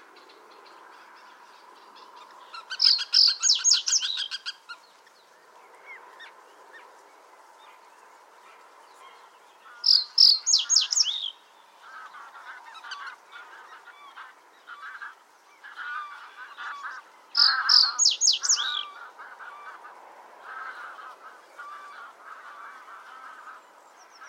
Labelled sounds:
Common Reed Bunting (Emberiza schoeniclus)
- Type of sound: song